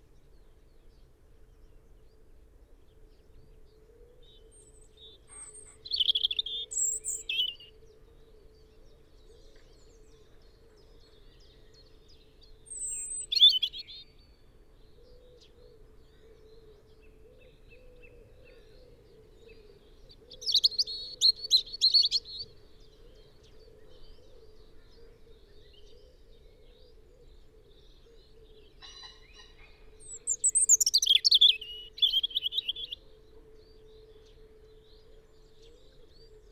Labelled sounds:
European Robin (Erithacus rubecula)
- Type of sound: song